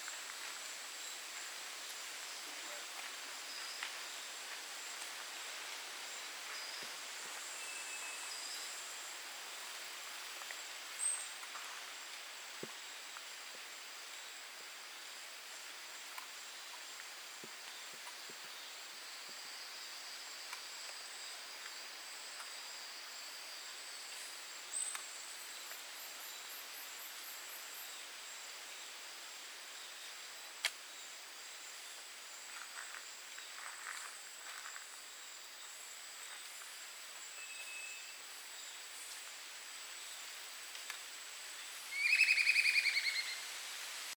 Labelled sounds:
Red-billed Scythebill (Campylorhamphus trochilirostris)
- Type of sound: song